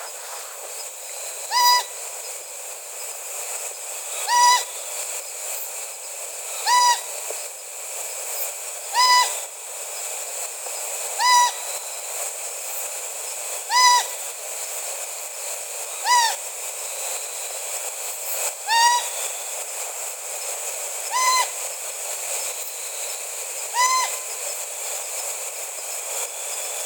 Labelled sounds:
Japanese Scops Owl (Otus semitorques)
- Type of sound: call
- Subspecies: pryeri
- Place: Kunigami, Okinawa Prefecture, Japan
- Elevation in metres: 280
- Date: 2019-12-19 19:30
- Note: High pass filer used. Bird calling from inside thick forest, low down